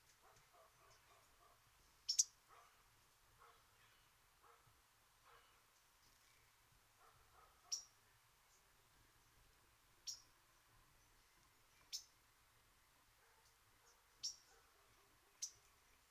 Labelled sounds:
Rose-bellied Bunting (Passerina rositae)
- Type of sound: call